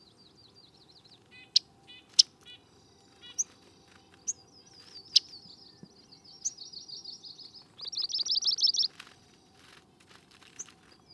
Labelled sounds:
Myrtle Warbler (Setophaga coronata)
- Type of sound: song